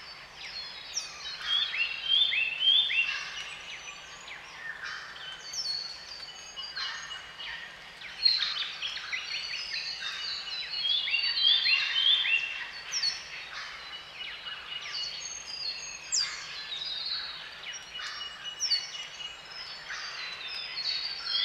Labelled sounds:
Leaden Flycatcher (Myiagra rubecula)
- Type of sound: song